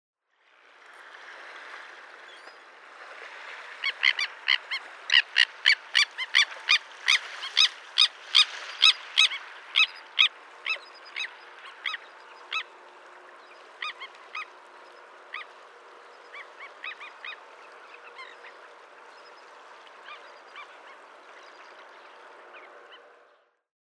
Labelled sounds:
Royal Tern (Thalasseus maximus)
- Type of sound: flight call
- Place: San Diego Bay, Coronado, San Diego County, California, United States
- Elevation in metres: 0
- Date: 2013-04-15 08:33